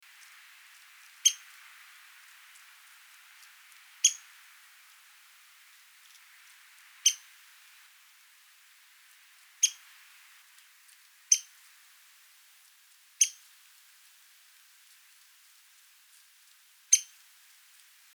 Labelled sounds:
Downy Woodpecker (Dryobates pubescens)
- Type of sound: call
- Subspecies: leucurus
- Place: Lafayette, Boulder County, Colorado, United States
- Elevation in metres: 1600
- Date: 2014-01-02 14:53